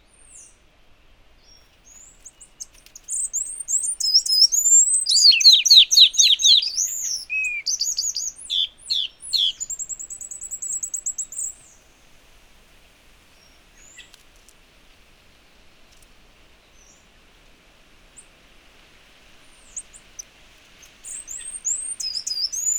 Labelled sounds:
White-rimmed Brushfinch (Atlapetes leucopis)
- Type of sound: call, song
- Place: Santa Barbara, Sucumbios, Ecuador
- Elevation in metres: 2700
- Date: 2011-09-01 06:30
- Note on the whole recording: response to playback; song and pair excitement calls from a pair in a steep brushy gully with lots of bamboo. Some of the phrases in the pair excitement calls sound like mimicry to me, note especially the phrase at 21.5s (which sounds like Slaty-backed Chat-Tyrant), and at 24.5s (which sounds like Green-and-black Fruiteater). Photo by Sam Woods: